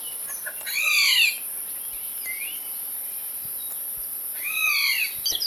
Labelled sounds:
Black-headed Oriole (Oriolus larvatus)
- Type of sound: call
- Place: Makhado (near Louis Trichardt), Far North, Limpopo, South Africa
- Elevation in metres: 1100
- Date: 2019-10-11 16:30
- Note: Calling from stand of exotic trees